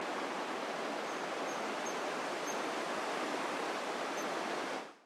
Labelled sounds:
Shining-blue Kingfisher (Alcedo quadribrachys)
- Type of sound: call
- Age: adult
- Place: Mikongo, Lope, Ogooué-Ivindo, Gabon
- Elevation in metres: 420
- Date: 2024-02-13 12:30